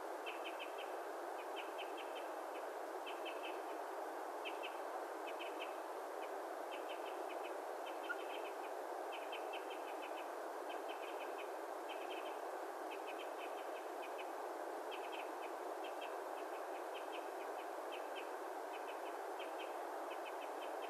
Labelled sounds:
Red Crossbill (Loxia curvirostra)
- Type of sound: call